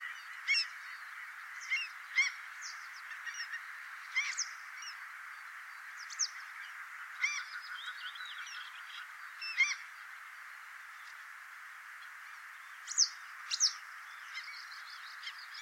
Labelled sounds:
Western Yellow Wagtail (Motacilla flava)
- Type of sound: call, flight call
- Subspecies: thunbergi
- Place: TISNES, TROMSOE, Norway
- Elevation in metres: 0
- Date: 2014-05-23 12:00